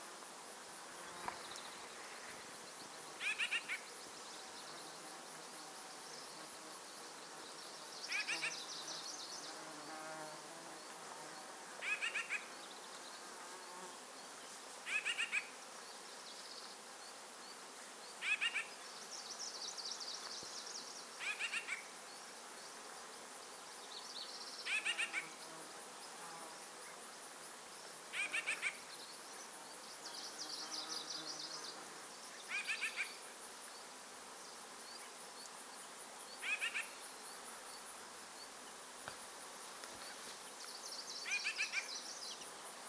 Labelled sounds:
White-winged Grosbeak (Mycerobas carnipes)
- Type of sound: call